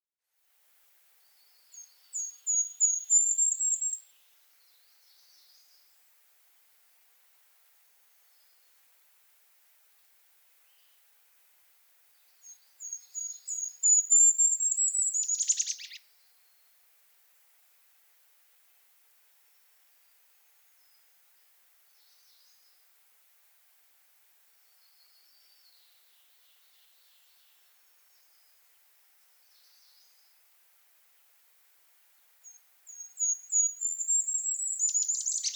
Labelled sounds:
Golden-crowned Kinglet (Regulus satrapa)
- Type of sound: song
- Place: Cutler Coast Unit Preserve, Cutler, Washington County, Maine, United States
- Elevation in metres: 30
- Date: 2012-05-23 12:50